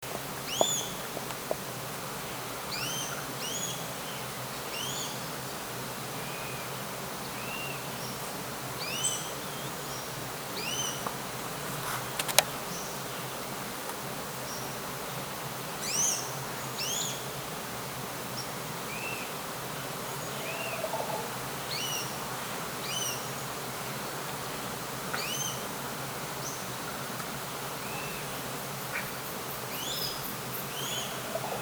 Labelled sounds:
Zimmer's Flatbill (Tolmomyias assimilis)
- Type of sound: call
- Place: Purus River, Boca do Acre, State of Amazonas, Brazil
- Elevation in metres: 150
- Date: 2016-05-24 08:00
- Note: FCF01768 - Fonoteca Casa da Floresta